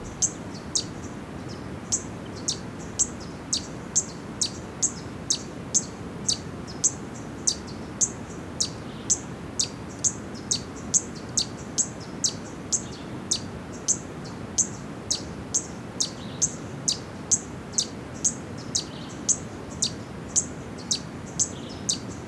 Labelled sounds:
White-vented Violetear (Colibri serrirostris)
- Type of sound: song